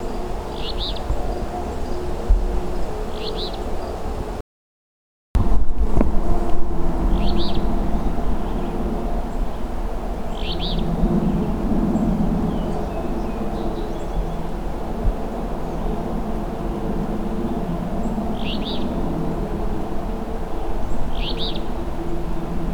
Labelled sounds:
Alder Flycatcher (Empidonax alnorum)
- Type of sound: song
- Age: adult
- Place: Masonville Township (near Maplewood), Delta County, Michigan, United States
- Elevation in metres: 220
- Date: 2023-07-17 08:00
- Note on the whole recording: Unmodified recording except for combining two consecutive recordings with 1 second silence between them. Bird was a typical Empidonax and was perched in a small tree at the edge of a grassland area. The tree was surrounded by dense shrubs. Temperature was in low 50s and it was sunny. Showers predicted. Other birds nearby: Eastern Wood Pewee, Northern Flickers, and Clay-colored and Chipping Sparrows